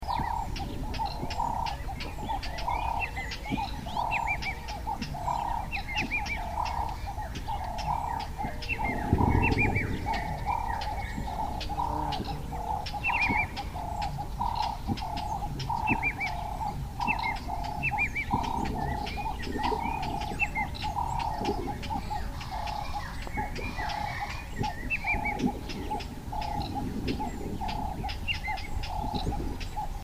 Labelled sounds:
Red-faced Mousebird (Urocolius indicus)
- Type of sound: flight call
- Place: South Luangwa National Park Lodge, Zambia
- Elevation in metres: 520
- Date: 2007-05-02 06:00
- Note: Hippos feeding on aquatic vegetation in background